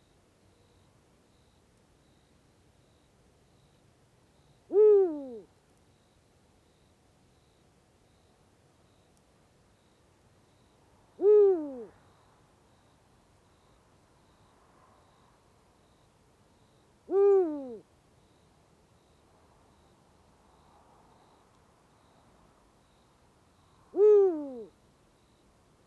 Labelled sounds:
Eurasian Eagle-Owl (Bubo bubo)
- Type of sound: song